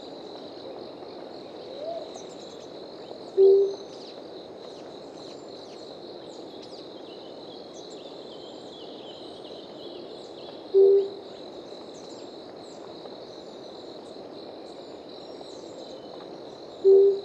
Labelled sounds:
Amethyst Brown Dove (Phapitreron amethystinus)
- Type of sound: song